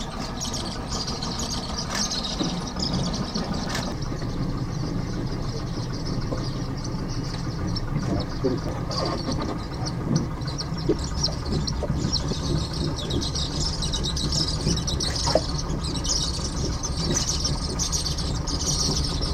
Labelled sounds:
Pied Kingfisher (Ceryle rudis)
- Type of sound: alarm call, call
- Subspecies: rudis
- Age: adult
- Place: Mweya, Queen Elizabeth National Park, Kasese, Western Region, Uganda
- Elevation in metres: 950
- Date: 2018-05-20 15:00